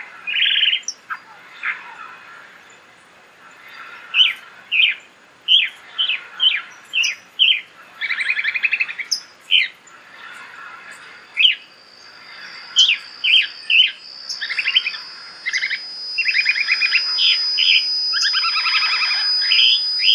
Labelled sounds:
Chalk-browed Mockingbird (Mimus saturninus)
- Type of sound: song